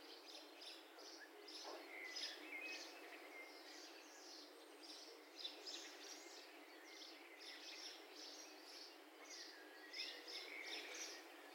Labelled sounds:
House Sparrow (Passer domesticus)